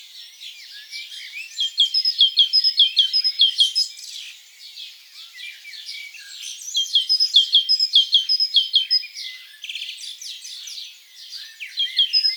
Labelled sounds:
Great Tit (Parus major)
- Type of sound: song